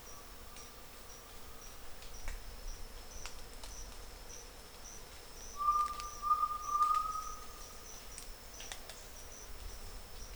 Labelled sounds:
Undulated Tinamou (Crypturellus undulatus)
- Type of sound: song